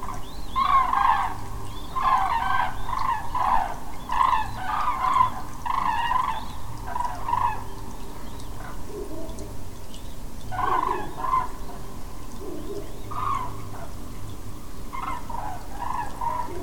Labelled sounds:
Common Crane (Grus grus)